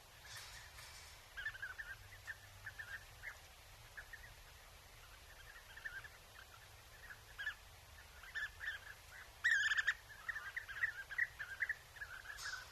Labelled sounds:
European Bee-eater (Merops apiaster)